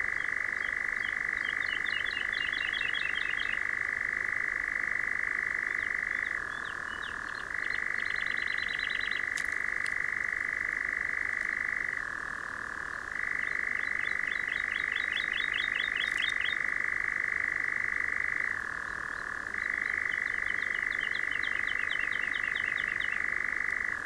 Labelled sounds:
European Nightjar (Caprimulgus europaeus)
- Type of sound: song